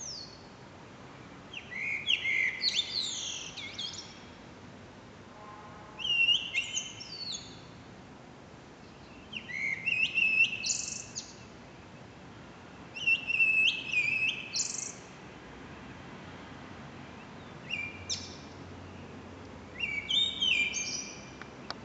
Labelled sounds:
Great Thrush (Turdus fuscater)
- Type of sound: song